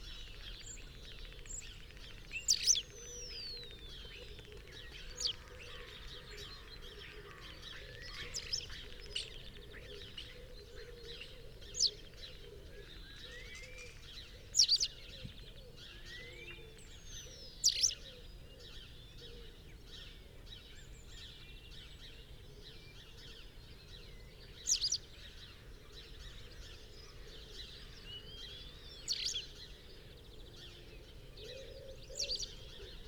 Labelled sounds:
Common Starling (Sturnus vulgaris)
- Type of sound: call
- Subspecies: vulgaris
- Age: adult
- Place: Ryedale District (near Helperthorpe), North Yorkshire, England, United Kingdom
- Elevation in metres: 80
- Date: 2021-03-20 07:01